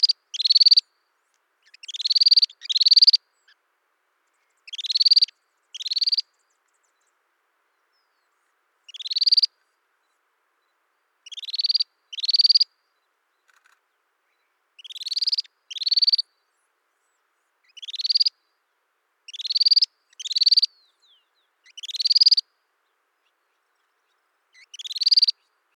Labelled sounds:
Eye-ringed Thistletail (Asthenes palpebralis)
- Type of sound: song